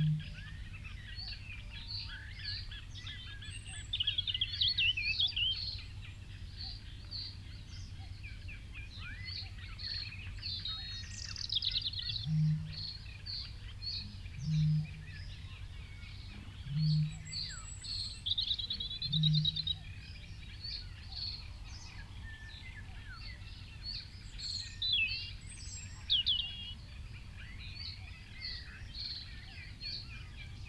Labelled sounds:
Eurasian Bittern (Botaurus stellaris)
- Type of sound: song